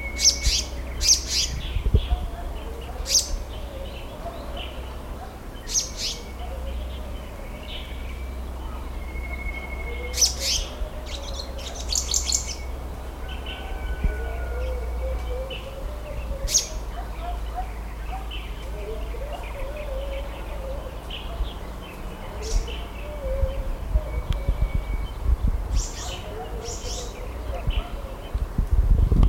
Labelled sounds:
Black-naped Monarch (Hypothymis azurea)